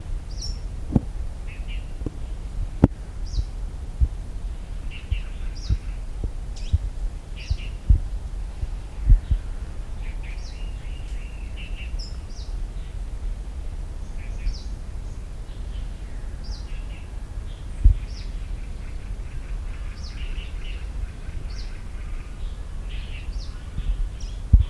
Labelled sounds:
Greenish Warbler (Phylloscopus trochiloides)
- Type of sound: call
- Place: Lieyu Township, Kinmen County, Taiwan
- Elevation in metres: 100
- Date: 2022-12-28 08:02